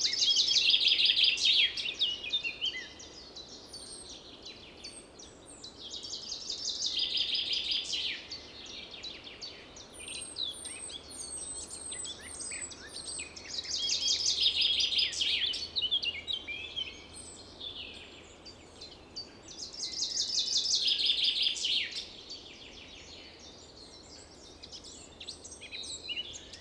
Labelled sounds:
Common Chaffinch (Fringilla coelebs)
- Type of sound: song